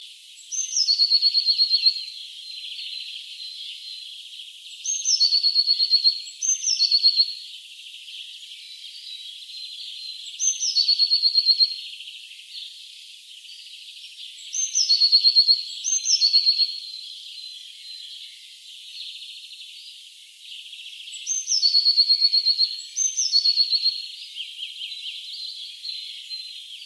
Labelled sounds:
Eurasian Blue Tit (Cyanistes caeruleus)
- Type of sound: song
- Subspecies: caeruleus
- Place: Bern BE, Switzerland
- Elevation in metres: 550
- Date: 2014-04-16 07:00